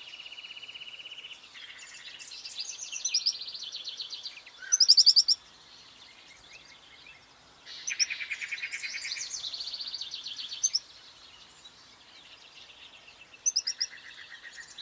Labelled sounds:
American Goldfinch (Spinus tristis)
- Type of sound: call